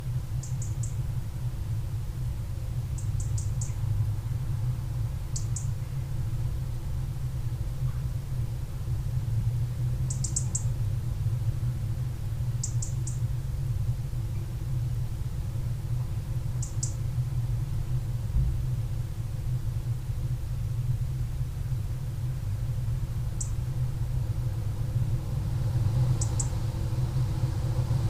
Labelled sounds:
European Robin (Erithacus rubecula)
- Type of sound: call
- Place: Roosendaal, Roosendaal, Noord-Brabant, Netherlands
- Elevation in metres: 10
- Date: 2020-11-15 07:45